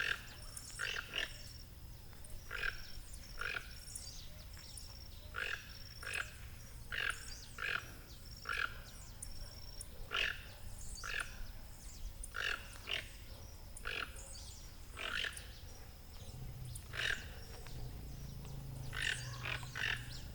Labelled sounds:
Toco Toucan (Ramphastos toco)
- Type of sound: song